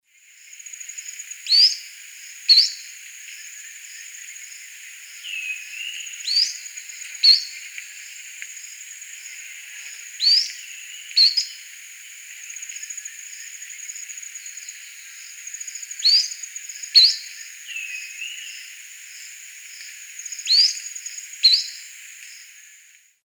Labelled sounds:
Grey-bellied Spinetail (Synallaxis cinerascens)
- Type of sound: song
- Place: Ocampos, San Rafael, Itapua, Paraguay
- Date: 2001-10-15